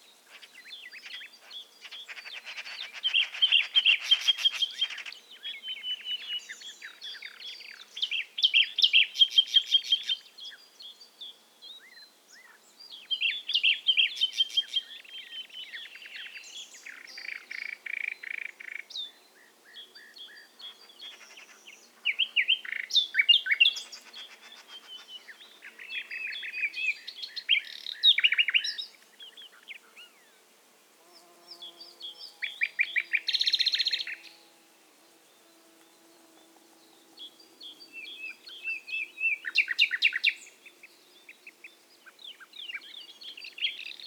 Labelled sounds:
Common Nightingale (Luscinia megarhynchos)
- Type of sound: song